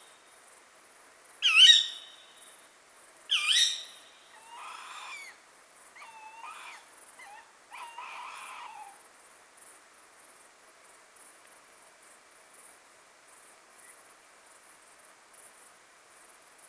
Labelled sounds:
Tawny Owl (Strix aluco)
- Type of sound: call